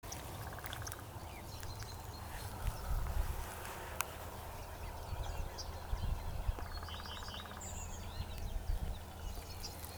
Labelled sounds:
Lesser Spotted Woodpecker (Dryobates minor)
- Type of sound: drumming
- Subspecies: kamtschatkensis
- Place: Sharlyksky District, Orenburgskaya oblast, Russian Federation
- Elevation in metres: 170
- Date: 2014-04-27 05:30